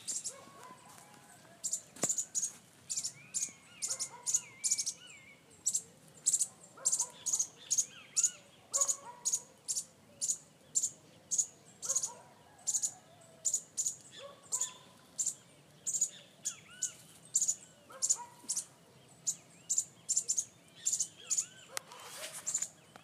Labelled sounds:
Pallid Spinetail (Cranioleuca pallida)
- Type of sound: alarm call